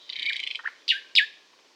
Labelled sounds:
Thrush Nightingale (Luscinia luscinia)
- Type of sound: song, shy song
- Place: Tähtvere Parish, Tartu maakond, Estonia
- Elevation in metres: 30
- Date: 2020-07-05 21:00